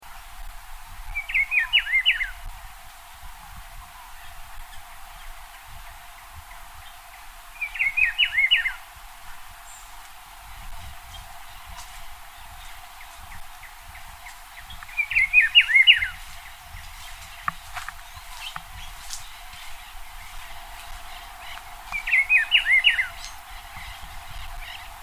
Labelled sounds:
Rufous-browed Peppershrike (Cyclarhis gujanensis)
- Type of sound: song
- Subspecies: cearensis
- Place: Passo de Camaragibe, Alagoas, Brazil
- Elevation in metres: 10
- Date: 2011-06-13 10:00